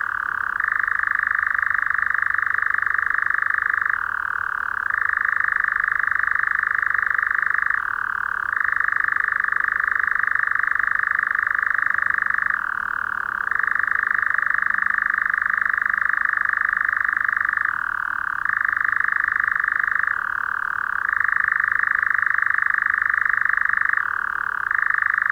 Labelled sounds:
European Nightjar (Caprimulgus europaeus)